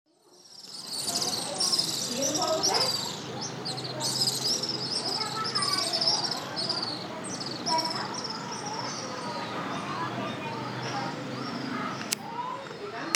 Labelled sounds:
House Swift (Apus nipalensis)
- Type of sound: call
- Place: Ratnapura, Ratnapura, Sabaragamuwa Province, Sri Lanka
- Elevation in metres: 50
- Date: 2022-01-12 18:00